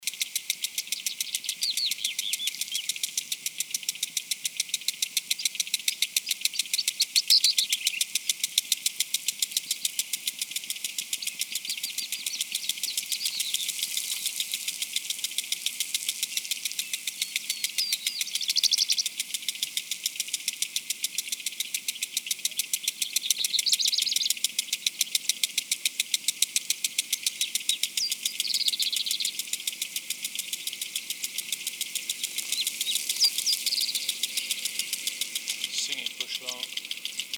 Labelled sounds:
Singing Bush Lark (Mirafra cantillans)
- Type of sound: song
- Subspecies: simplex
- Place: Hullatal Ahwass, Sabya, Jazan Province, Saudi Arabia
- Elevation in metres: 60
- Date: 2021-12-06 07:57